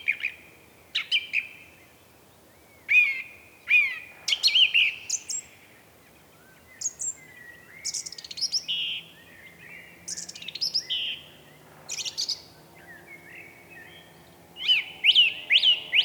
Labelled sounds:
Song Thrush (Turdus philomelos)
- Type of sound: song